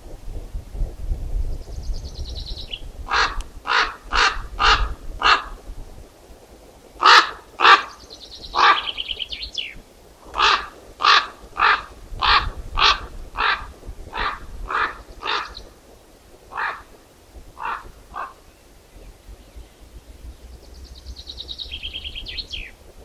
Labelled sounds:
Northern Raven (Corvus corax)
- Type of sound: call